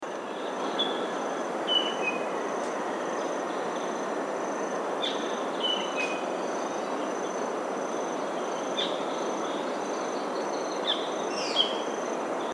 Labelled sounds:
Black Bulbul (Hypsipetes leucocephalus)
- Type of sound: song
- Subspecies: nigrescens
- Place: Mishmi Hills, nr Tawarigaon (1), Arunachal Pradesh, India
- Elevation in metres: 900
- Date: 2013-04-13 11:00
- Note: Singing from the pinnacle of a tall, isolated tree